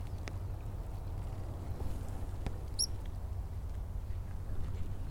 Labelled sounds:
Spotted Sandpiper (Actitis macularius)
- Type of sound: call
- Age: adult
- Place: Plön (near Heikendorf), Schleswig-Holstein, Germany
- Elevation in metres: 0
- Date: 2021-02-16 13:00